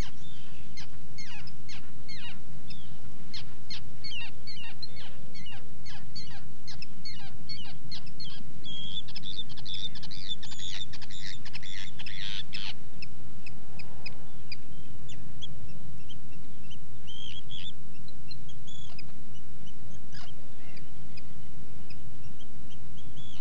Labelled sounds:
Arctic Tern (Sterna paradisaea)
- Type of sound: flight call